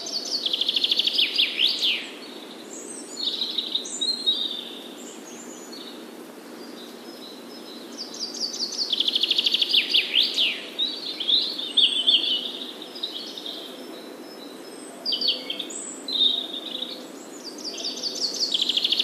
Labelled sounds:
European Robin (Erithacus rubecula)
- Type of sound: song